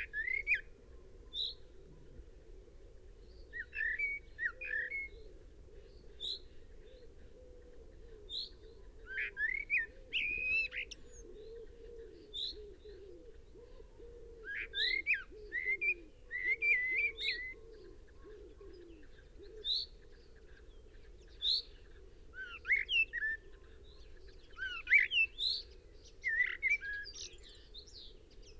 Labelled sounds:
Common Blackbird (Turdus merula)
- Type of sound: song